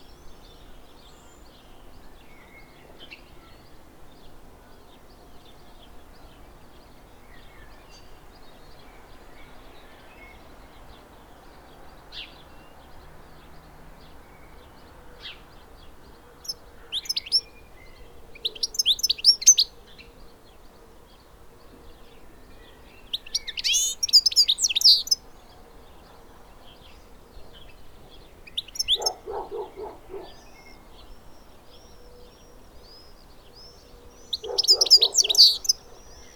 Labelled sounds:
European Goldfinch (Carduelis carduelis)
- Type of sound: song